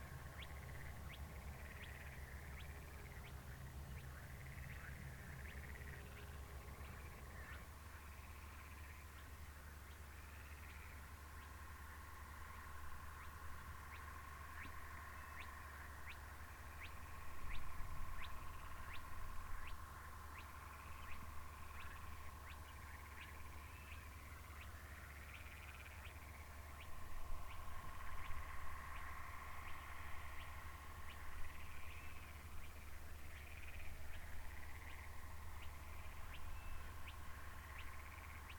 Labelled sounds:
Spotted Crake (Porzana porzana)
- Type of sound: song